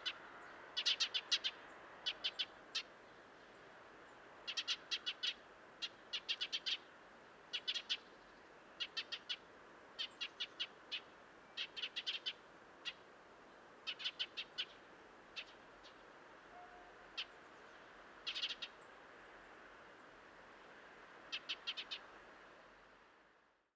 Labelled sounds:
Eurasian Tree Sparrow (Passer montanus)
- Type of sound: call